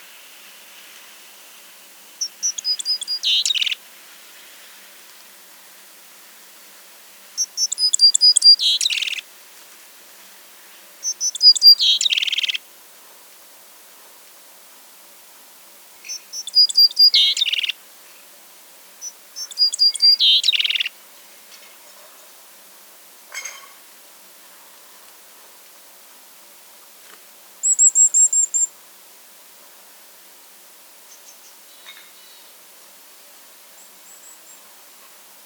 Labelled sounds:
Willow Tit (Poecile montanus)